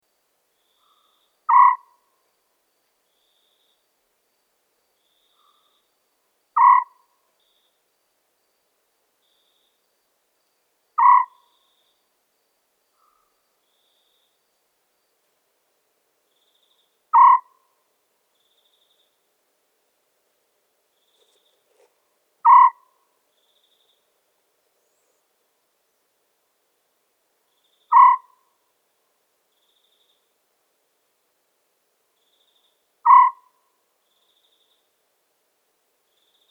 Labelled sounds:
African Scops Owl (Otus senegalensis)
- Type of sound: song
- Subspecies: senegalensis
- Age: adult
- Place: Kruger Park (near Kruger National Park), Mopani, Limpopo, South Africa
- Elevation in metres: 360
- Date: 2003-02-11 21:30